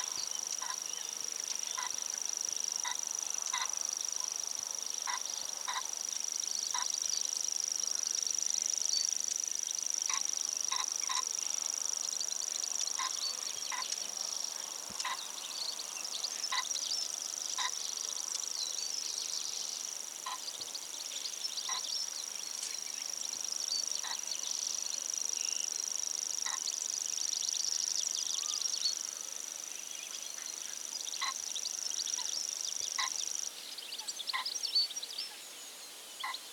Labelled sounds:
Common Grasshopper Warbler (Locustella naevia)
- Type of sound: song